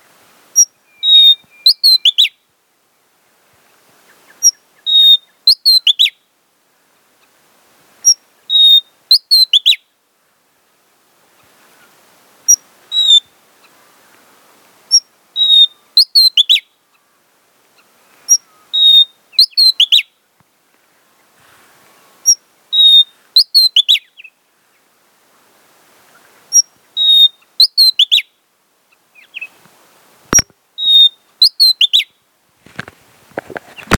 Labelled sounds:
Western Bristlebird (Dasyornis longirostris)
- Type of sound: song